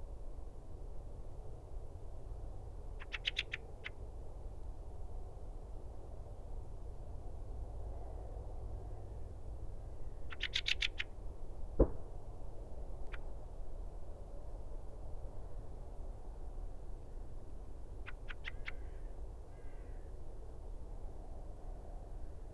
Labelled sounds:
Fieldfare (Turdus pilaris)